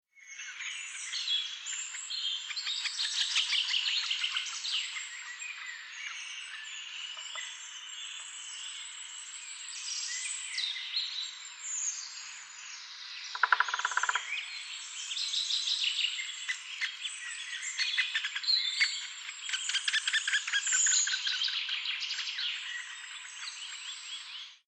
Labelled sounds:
Middle Spotted Woodpecker (Dendrocoptes medius)
- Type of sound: call
- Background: Vink)
- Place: Waharday, Luxembourg, Belgium
- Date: 2007-03-16 08:30
- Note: Interaction of two birds, also some tapping or drumming